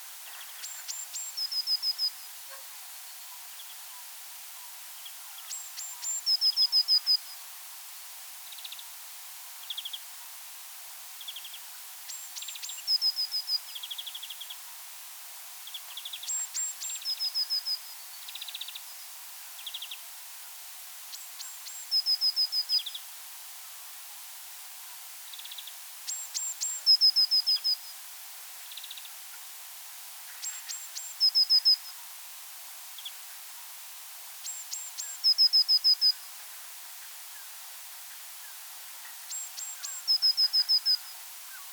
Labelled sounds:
Eurasian Blue Tit (Cyanistes caeruleus)
- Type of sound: song
- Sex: male
- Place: Straumsbukta SNI, Norway
- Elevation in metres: 10
- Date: 2020-04-03 15:00
- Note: Mixpre3 II & Telinga MK2 directed to a clump of trees ab 60 meters away. Full gain 32 bit float file and then normalized in Audition and further edit in Audicity